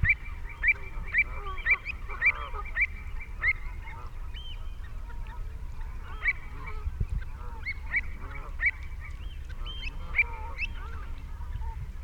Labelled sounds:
Pied Avocet (Recurvirostra avosetta)
- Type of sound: call